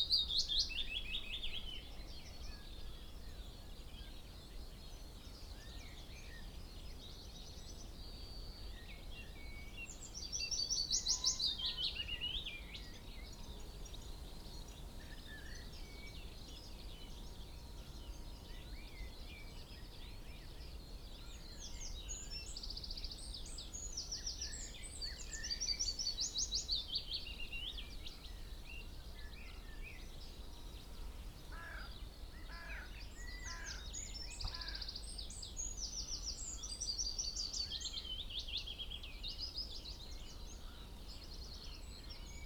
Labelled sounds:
Willow Warbler (Phylloscopus trochilus)
- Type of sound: song